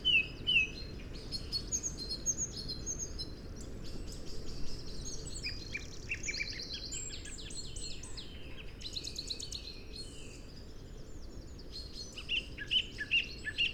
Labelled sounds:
Song Thrush (Turdus philomelos)
- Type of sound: song